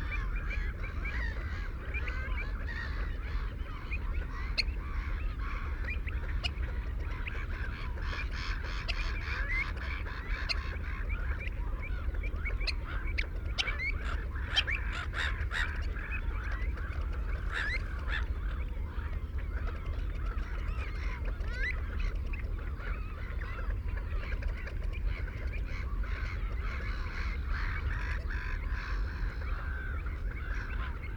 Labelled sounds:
Pied Avocet (Recurvirostra avosetta)